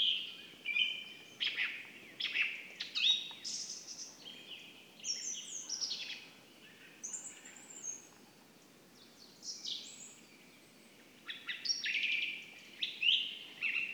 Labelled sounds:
Song Thrush (Turdus philomelos)
- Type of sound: song